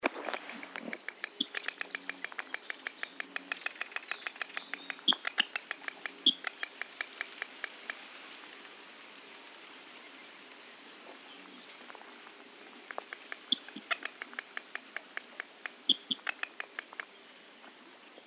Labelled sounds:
Purple Gallinule (Porphyrio martinica)
- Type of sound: call
- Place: Pintail Loop, Cameron Prairie NWR, Cameron Parish, LA, United States
- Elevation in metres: 0
- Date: 2017-04-13 08:30